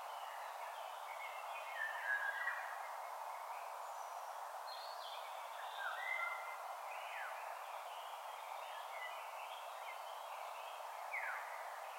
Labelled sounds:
Eurasian Golden Oriole (Oriolus oriolus)
- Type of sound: song